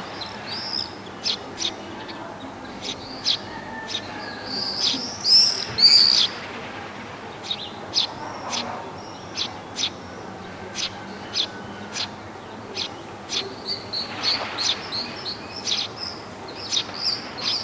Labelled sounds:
Common Swift (Apus apus)
- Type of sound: flight call